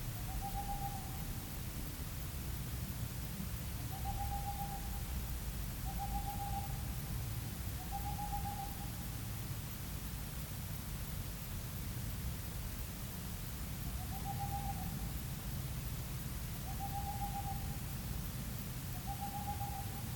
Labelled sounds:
Boreal Owl (Aegolius funereus)